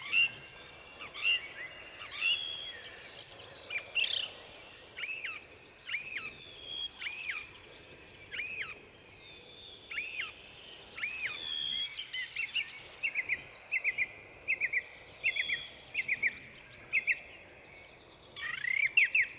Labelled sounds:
Song Thrush (Turdus philomelos)
- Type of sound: song